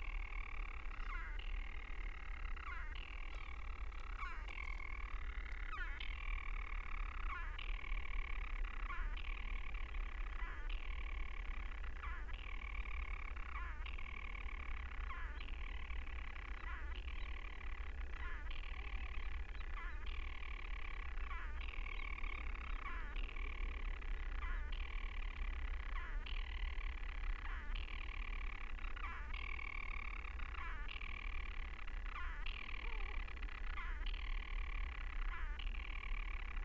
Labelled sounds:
European Storm Petrel (Hydrobates pelagicus)
- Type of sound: song